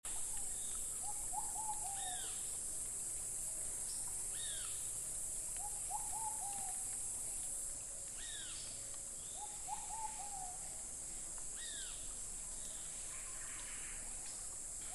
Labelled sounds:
Ruddy Pigeon (Patagioenas subvinacea)
- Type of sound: song
- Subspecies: ogilviegranti
- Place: Inírida, Guainía, Colombia
- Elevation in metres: 90
- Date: 2017-02-14 09:00